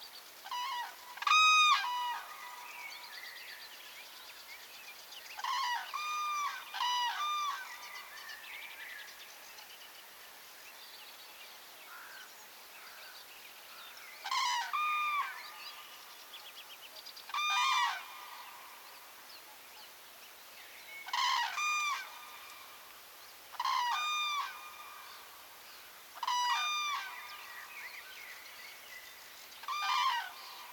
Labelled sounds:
Common Crane (Grus grus)